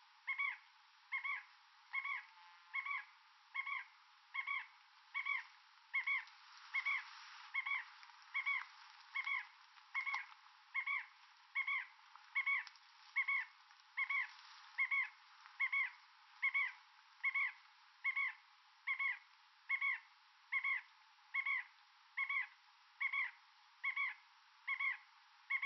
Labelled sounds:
Unicolored Tapaculo (Scytalopus unicolor)
- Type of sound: song